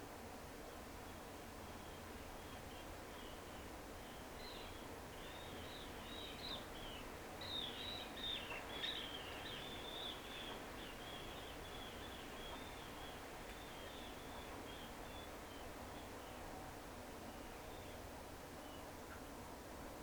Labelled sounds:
Dunlin (Calidris alpina)
- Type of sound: nocturnal flight call
- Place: Minnertsga, Waadhoeke, Friesland, Netherlands
- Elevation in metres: 0
- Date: 2021-09-13 03:00
- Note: group